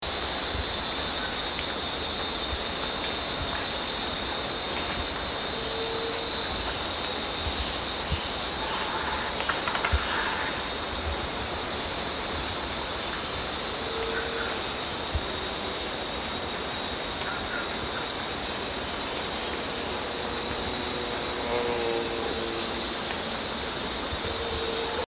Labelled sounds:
Turquoise Tanager (Tangara mexicana)
- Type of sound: call
- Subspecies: brasiliensis
- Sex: female, male
- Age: adult
- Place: Fazenda Cupido e Refúgio, Linhares, Linhares, Espírito Santo, Brazil
- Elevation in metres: 20
- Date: 2020-11-29 07:00